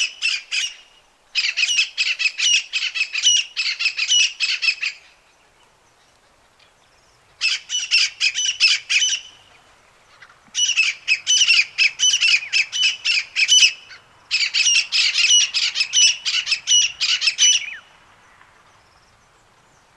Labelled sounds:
Crested Francolin (Ortygornis sephaena)
- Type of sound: call